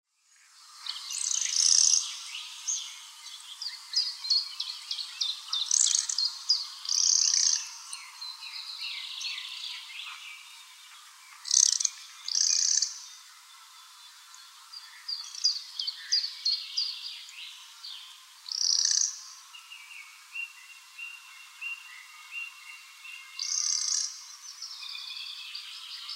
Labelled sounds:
Mistle Thrush (Turdus viscivorus)
- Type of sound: call
- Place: Lümanda vald, Saaremaa, Estonia
- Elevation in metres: 0
- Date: 2017-06-05 17:24